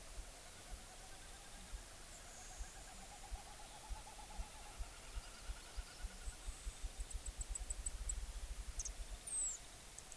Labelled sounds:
Wilson's Snipe (Gallinago delicata)